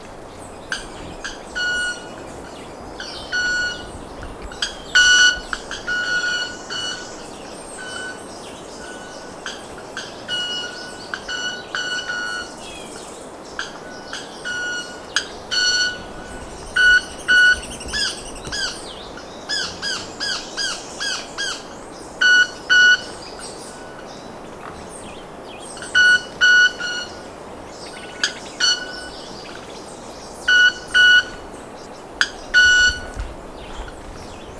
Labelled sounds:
Club-winged Manakin (Machaeropterus deliciosus)
- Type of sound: lekking behavior
- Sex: male
- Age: adult
- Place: Mindo, San Miguel de los Bancos, Pichincha, Ecuador
- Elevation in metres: 1300
- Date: 1996-11-25 10:00
- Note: Various unidentified background species, one briefly in the foreground. This recorded at a notorious Club-wing lek walking distance from village of Mindo. No filtering or editing. Recorded on a portable DAT machine with a Sennheiser MHK70 Shotgun microphone, no parabola